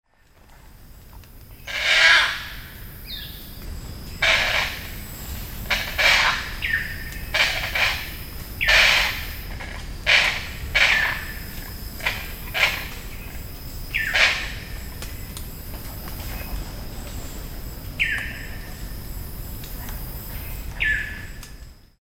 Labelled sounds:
Black Hornbill (Anthracoceros malayanus)
- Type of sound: call
- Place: Upper Pari catchment, East Kalimantan, Indonesia
- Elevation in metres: 300
- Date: 2006-03-14 10:30